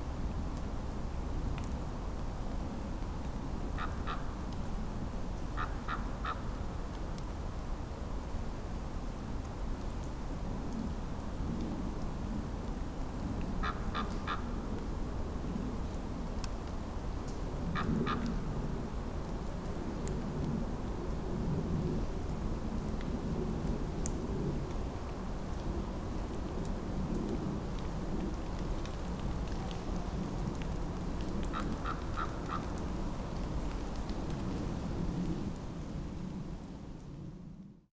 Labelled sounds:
Northern Raven (Corvus corax)